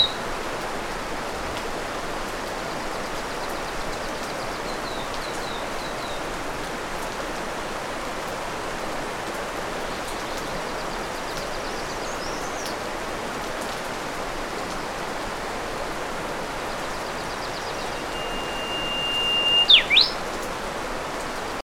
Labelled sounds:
Brown-flanked Bush Warbler (Horornis fortipes)
- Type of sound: song